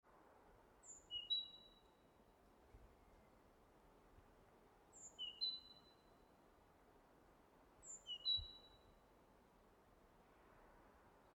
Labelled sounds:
Great Tit (Parus major)
- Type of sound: call
- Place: Gmina Sobienie-Jeziory (near Zuzanów), otwocki, mazowieckie, Poland
- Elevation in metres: 110
- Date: 2016-09-27 10:30